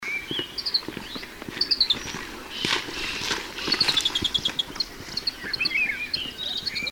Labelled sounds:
Yellow-breasted Greenfinch (Chloris spinoides)
- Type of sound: call
- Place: pangot uttrakand, India
- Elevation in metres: 2000
- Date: 2012-05-22